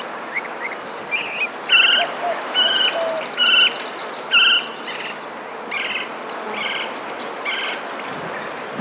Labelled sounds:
Gila Woodpecker (Melanerpes uropygialis)
- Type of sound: call
- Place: Coon Bluff, Maricopa Co., AZ, United States
- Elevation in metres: 420
- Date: 2015-04-29 08:10
- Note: Second bird answered in background. High pass filter ran and amplified